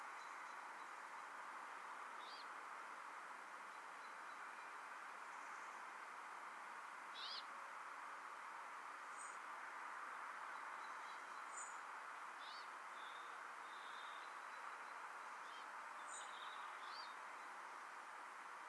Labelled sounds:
Brambling (Fringilla montifringilla)
- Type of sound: nocturnal flight call
- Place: Coulaines, Sarthe, Pays de la Loire, France
- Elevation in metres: 50
- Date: 2021-11-04 06:30